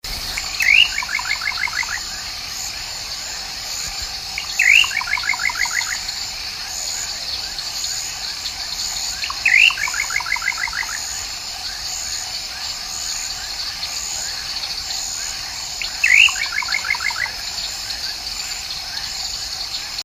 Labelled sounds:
Little Nightjar (Setopagis parvula)
- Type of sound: song
- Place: Sargento Cabral, Chaco, Argentina
- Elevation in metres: 80
- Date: 2016-11-08 21:30
- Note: Typical song from a fencepost about 15ft away. Amplified with Audacity